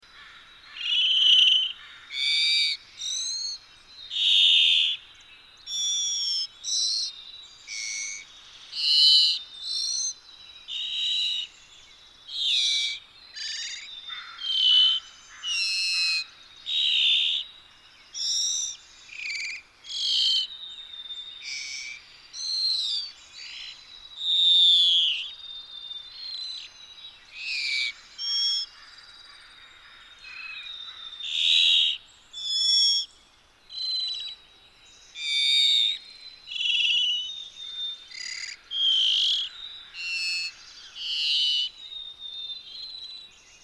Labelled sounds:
Varied Thrush (Ixoreus naevius)
- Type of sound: song
- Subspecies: naevius
- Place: Brier, Snohomish Co., Washington, United States
- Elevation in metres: 100
- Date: 2011-04-23 05:50
- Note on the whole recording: natural vocalization. Song from a male bird perched on the top of a tall leafless deciduous tree. Spacing between notes much closer together than normal song; perhaps this is dawn song (though no such vocalization is described in BNA) or subsong